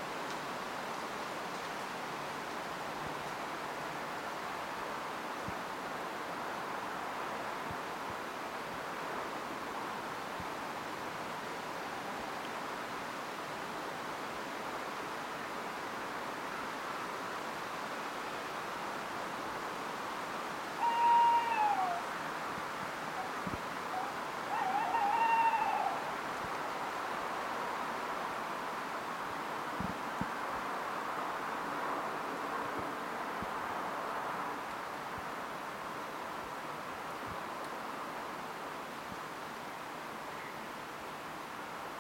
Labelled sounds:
Tawny Owl (Strix aluco)
- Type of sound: call